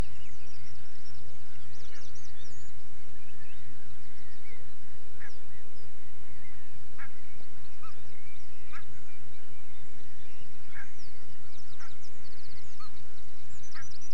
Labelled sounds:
Barnacle Goose (Branta leucopsis)
- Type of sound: nocturnal flight call
- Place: Tacumshane, Wexford, County Wexford, Ireland
- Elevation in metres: 0
- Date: 2022-04-19 02:00